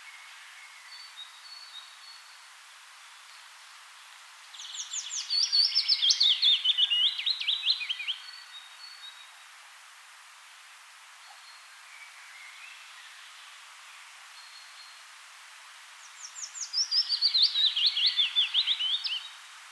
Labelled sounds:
Willow Warbler (Phylloscopus trochilus)
- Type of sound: song